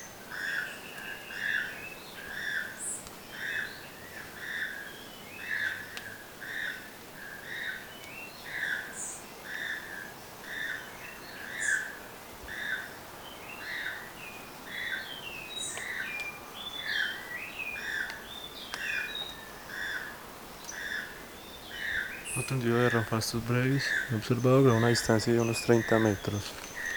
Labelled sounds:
Choco Toucan (Ramphastos brevis)
- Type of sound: song